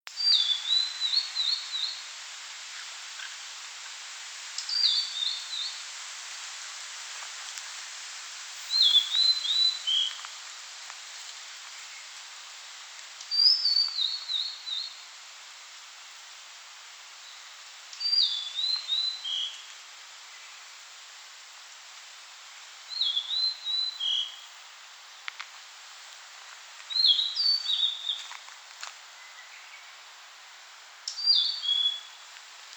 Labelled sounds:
Blue-and-white Flycatcher (Cyanoptila cyanomelana)
- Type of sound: alarm call, song
- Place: Togokusan, Aichi, Japan
- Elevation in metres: 150
- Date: 2017-06-05 12:31